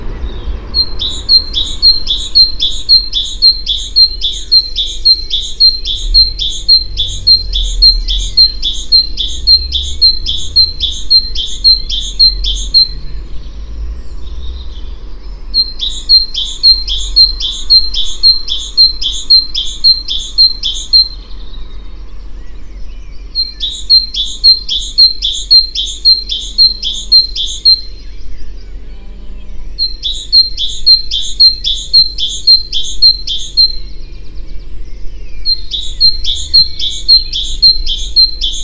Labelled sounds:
Great Tit (Parus major)
- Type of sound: dawn song
- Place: Rosslare Harbour, Wexford, County Wexford, Ireland
- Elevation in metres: 20
- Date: 2022-04-17 06:30